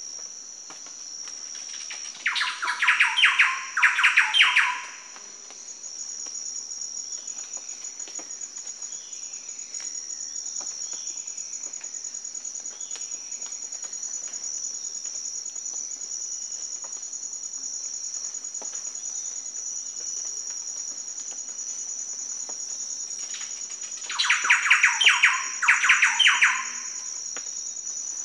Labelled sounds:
Thrush-like Wren (Campylorhynchus turdinus)
- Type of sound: song